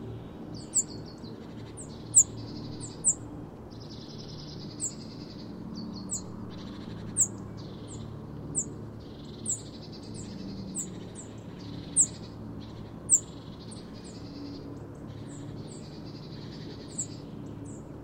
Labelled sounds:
Cirl Bunting (Emberiza cirlus)